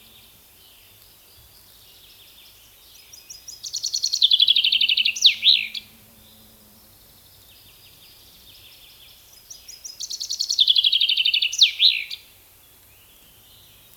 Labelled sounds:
Common Chaffinch (Fringilla coelebs)
- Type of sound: song